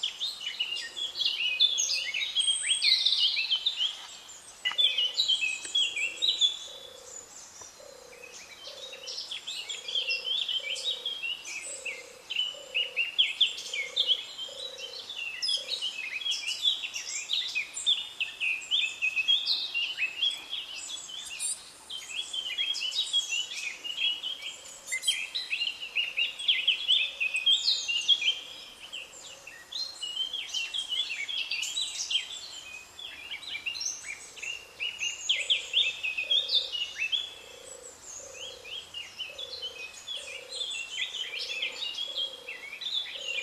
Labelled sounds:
Eurasian Blackcap (Sylvia atricapilla)
- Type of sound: song